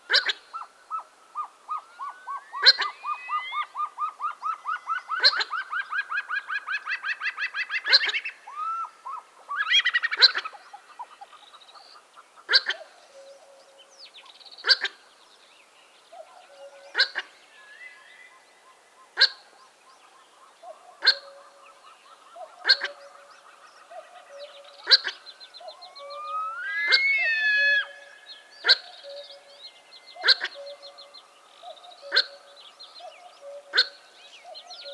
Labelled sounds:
Altai Snowcock (Tetraogallus altaicus)